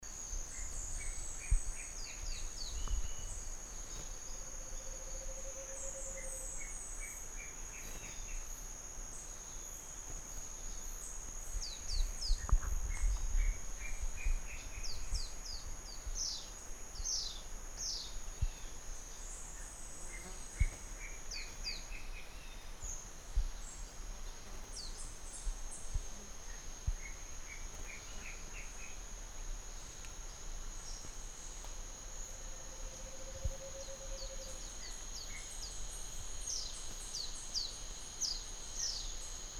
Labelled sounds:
Foothill Elaenia (Myiopagis olallai)
- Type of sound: call, song
- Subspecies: olallai
- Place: Reserva Natural La Isla Escondida, Colombia
- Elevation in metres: 830
- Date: 2017-03-13 15:30
- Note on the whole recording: One individual seen and recorded while travelling with a mixed flock joined by Piculus leucolaemus, Myiarchus tuberculifer, Tachyphonus cristatus, Tangara chilensis, Tangara punctata, Cyanerpes caeruleus, Cardellina canadensis, and Euphonia xanthogaster. SAME place where almost a year ago we found this subspecies NEW for Colombia. See XC322061 and XC322062